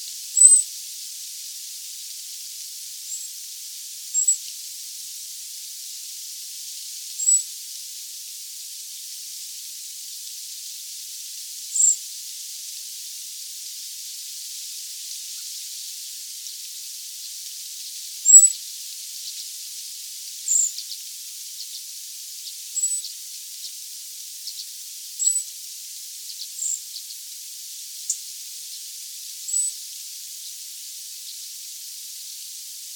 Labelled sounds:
Common Blackbird (Turdus merula)
- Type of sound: call